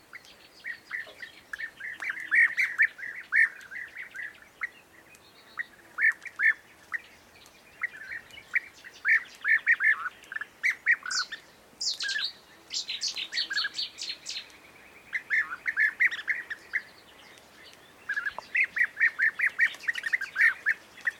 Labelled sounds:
European Bee-eater (Merops apiaster)
- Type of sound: call, flight call, song
- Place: Arles, Bouches-du-Rhône, Provence-Alpes-Côte d'Azur, France
- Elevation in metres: 0
- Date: 2019-05-01 17:00
- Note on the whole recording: ME66 + Zoom H5N1 unédited record (windy condition)